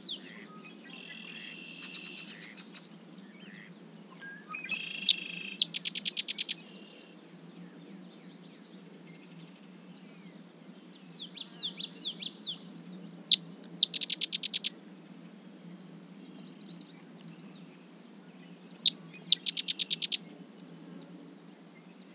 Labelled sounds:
Sedge Wren (Cistothorus stellaris)
- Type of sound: song